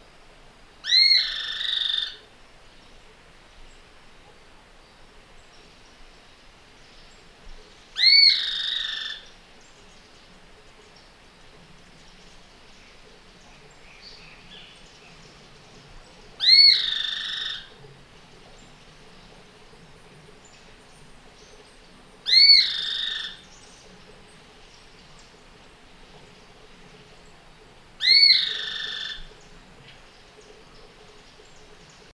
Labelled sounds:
Cliff Flycatcher (Hirundinea ferruginea)
- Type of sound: song